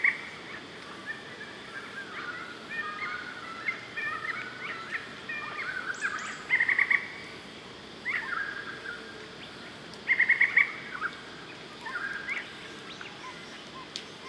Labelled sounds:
Olive-backed Oriole (Oriolus sagittatus)
- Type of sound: call
- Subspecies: sagittatus
- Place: Coorongooba campground, Wollemi NP, New South Wales, Australia
- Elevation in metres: 280
- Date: 2019-03-04 09:30